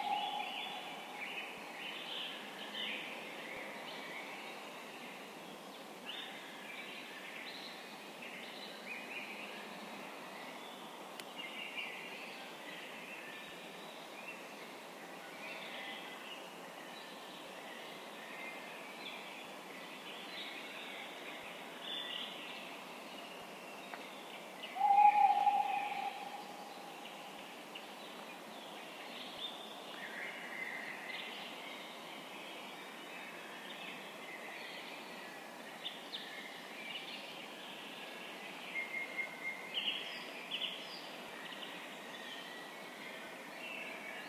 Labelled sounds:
Tawny Owl (Strix aluco)
- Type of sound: song